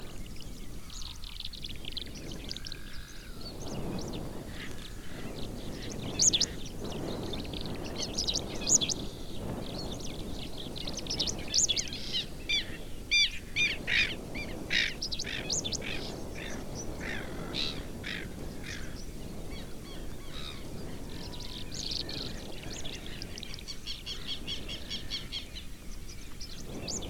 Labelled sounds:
White-rumped Swallow (Tachycineta leucorrhoa)
- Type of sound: call
- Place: Mostardas area, Rio Grande do Sul, Brazil
- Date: 2005-08-03 07:30
- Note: ID certainty 100%. (Archiv. tape 379 side B track 17 seq. A)